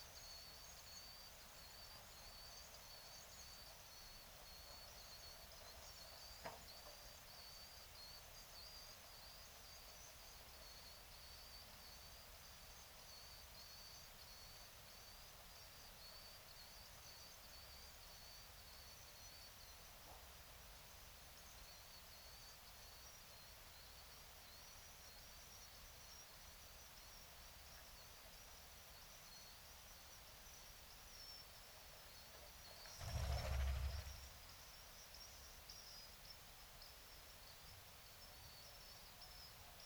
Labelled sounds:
White-rumped Swift (Apus caffer)
- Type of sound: begging call